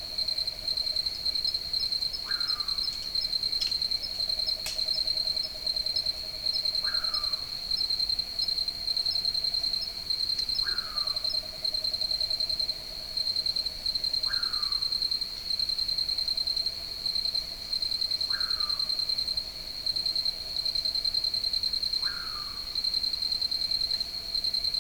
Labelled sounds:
Ocellated Poorwill (Nyctiphrynus ocellatus)
- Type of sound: song